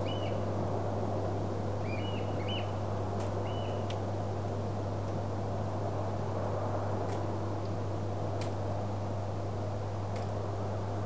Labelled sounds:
Eurasian Oystercatcher (Haematopus ostralegus)
- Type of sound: nocturnal flight call